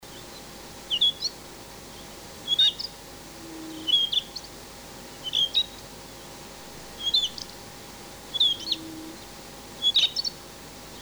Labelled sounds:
Glossy-black Thrush (Turdus serranus)
- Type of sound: song
- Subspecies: serranus
- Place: Huánuco: Carpish Tunnel, Peru
- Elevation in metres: 2760
- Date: 1983-08-09